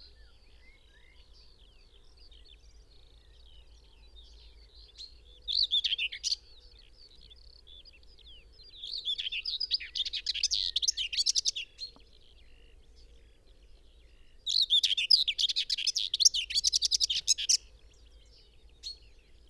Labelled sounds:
Common Whitethroat (Curruca communis)
- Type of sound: song